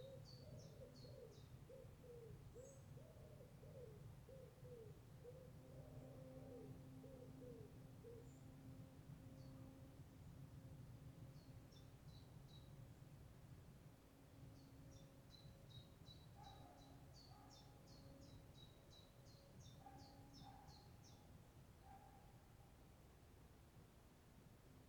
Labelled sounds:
Common Chiffchaff (Phylloscopus collybita)